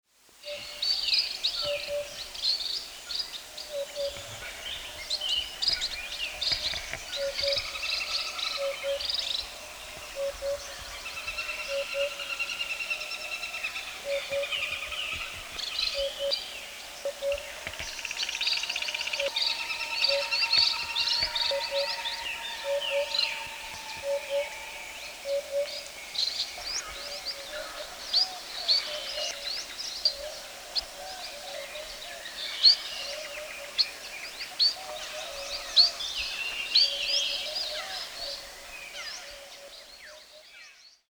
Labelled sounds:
White-rumped Munia (Lonchura striata)
- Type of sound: call
- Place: Tmat Boey, Preah Vihear Province, Cambodia
- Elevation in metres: 100